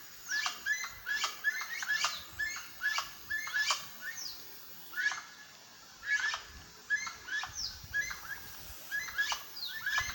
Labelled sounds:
Grey-headed Chachalaca (Ortalis cinereiceps)
- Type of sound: alarm call